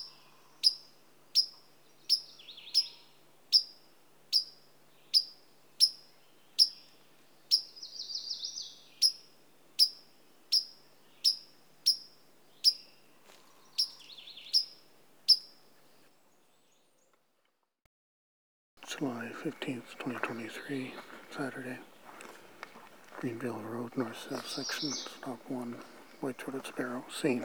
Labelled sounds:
White-throated Sparrow (Zonotrichia albicollis)
- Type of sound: call